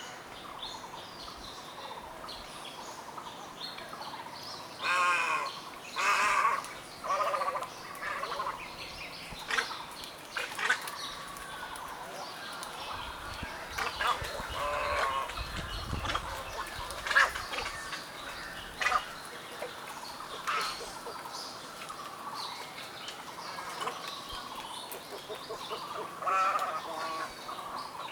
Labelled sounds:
Little Egret (Egretta garzetta)
- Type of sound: call